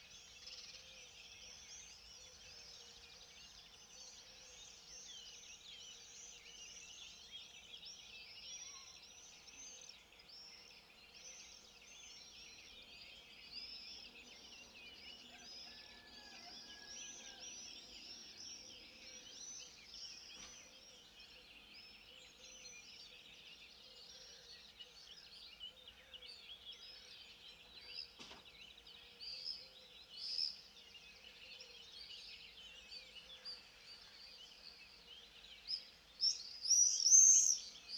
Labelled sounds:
Common Swift (Apus apus)
- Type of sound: flight call